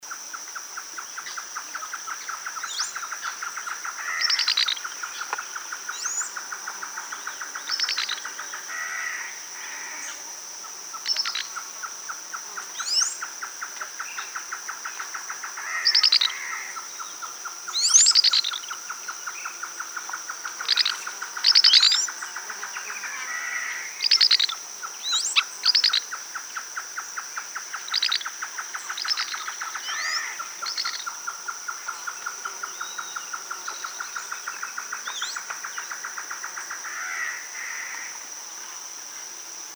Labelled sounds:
Southern Beardless Tyrannulet (Camptostoma obsoletum)
- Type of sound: song
- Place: Chapada Diamantina. APA de Marimbus-Iraquara, Brazil
- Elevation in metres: 320
- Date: 1999-05-07 07:35